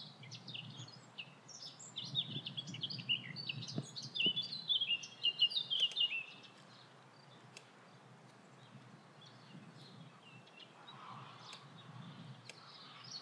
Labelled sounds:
Eurasian Blackcap (Sylvia atricapilla)
- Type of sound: song